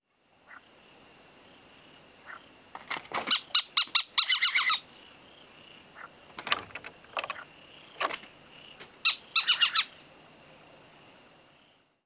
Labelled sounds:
Little Owl (Athene noctua)
- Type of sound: alarm call, call
- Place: Marjal dels Moros (Sagunt), Valencia, Comunidad Valenciana, Spain
- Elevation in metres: 0
- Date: 2020-06-18 02:14
- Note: Entorno de carrizal con lámina de agua somera y Tamarix aislados. Cerca de una caseta derruida